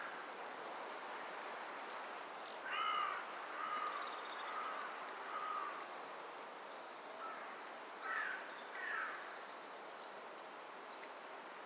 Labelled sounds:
Hawfinch (Coccothraustes coccothraustes)
- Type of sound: call, song
- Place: De Zoom - Kalmthoutse Heide (near Kalmthout), Antwerpen, Vlaanderen, Belgium
- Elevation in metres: 20
- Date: 2020-03-23 00:00